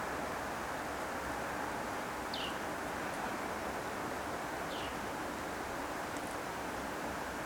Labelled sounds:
Lapland Longspur (Calcarius lapponicus)
- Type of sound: nocturnal flight call
- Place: Dunkerque, Nord, Hauts-de-France, France
- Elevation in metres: 10
- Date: 2021-10-16 02:02